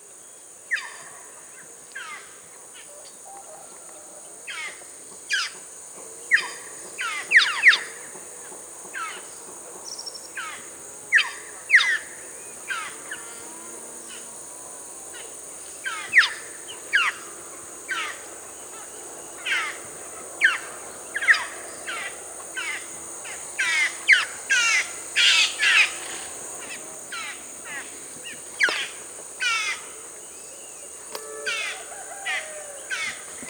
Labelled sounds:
Azure-naped Jay (Cyanocorax heilprini)
- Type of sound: call, song
- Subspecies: hafferi
- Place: Canutama, Amazonas, Brazil
- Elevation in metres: 90
- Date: 2023-09-28 16:30